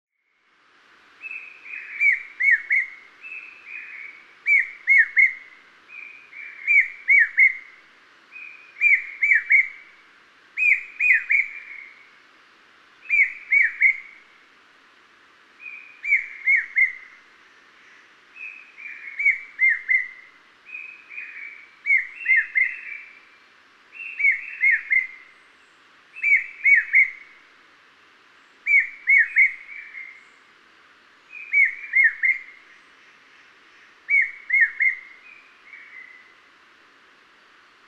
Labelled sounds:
Dark Hawk-Cuckoo (Hierococcyx bocki)
- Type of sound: song
- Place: Mount Kinabalu lower slopes, Sabah, Borneo, Malaysia
- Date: 2017-02-04 07:00